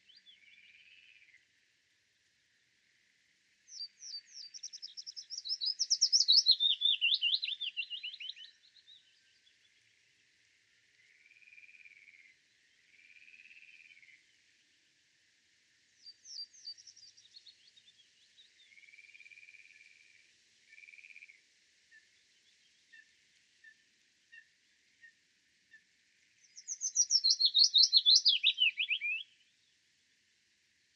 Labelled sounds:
Willow Warbler (Phylloscopus trochilus)
- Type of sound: song